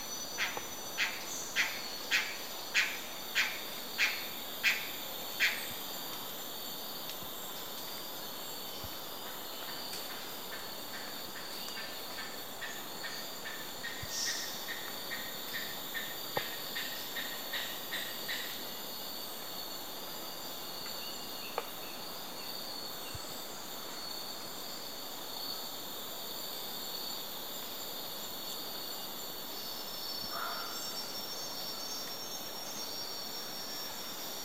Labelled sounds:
Black-and-red Broadbill (Cymbirhynchus macrorhynchos)
- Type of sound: call
- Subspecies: malaccensis
- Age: adult
- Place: Taman Negara National Park, Malaysia
- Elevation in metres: 110
- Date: 2019-10-23 11:00
- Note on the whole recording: Two of three birds that came in responding to playback